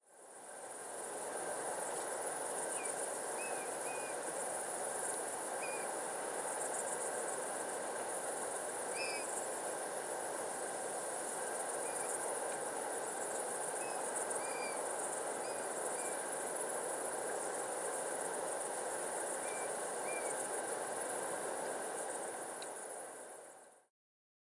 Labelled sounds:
Grey Plover (Pluvialis squatarola)
- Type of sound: nocturnal flight call
- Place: Landsort, Nynäshamn Municipality, Stockholms län, Sweden
- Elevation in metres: 10
- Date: 2021-08-16 02:30
- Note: Small flock at night on migration. Recorded with SM4